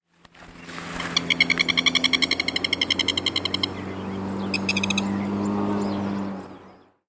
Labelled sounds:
Long-toed Lapwing (Vanellus crassirostris)
- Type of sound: call
- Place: Ngamiland South District, North West, Botswana
- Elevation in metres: 950
- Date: 2014-02-11 14:40
- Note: Calls when flushed